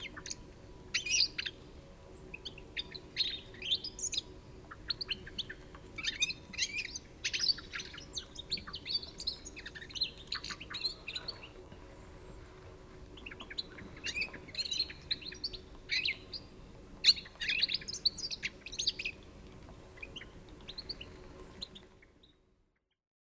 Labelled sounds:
European Goldfinch (Carduelis carduelis)
- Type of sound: song